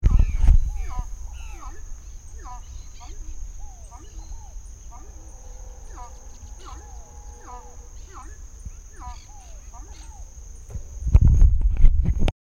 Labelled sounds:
Horned Screamer (Anhima cornuta)
- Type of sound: call
- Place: Iporá, State of Goiás, Brazil
- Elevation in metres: 600
- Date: 2015-03-03 08:16
- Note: The same anterior specimens. In the company of Iago Bueno Magalhães and Ruan Henrique Silveira Martins